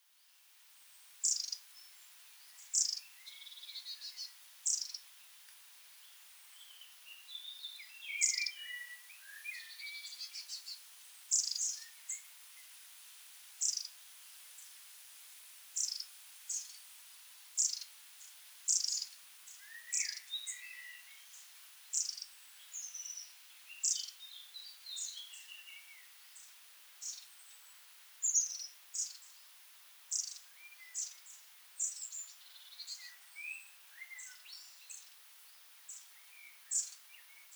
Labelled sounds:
Long-tailed Tit (Aegithalos caudatus)
- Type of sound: call
- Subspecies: europaeus
- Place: Hobokense Polder, Antwerpen, Belgium
- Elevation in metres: 0
- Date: 2017-07-19 08:00
- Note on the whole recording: Probably a small family party